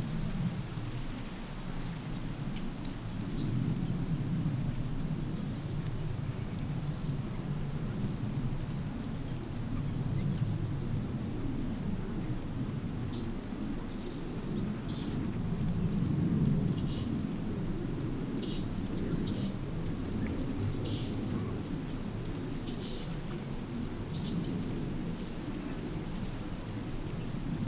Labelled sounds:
Cyrtaspis scutata
- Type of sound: calling song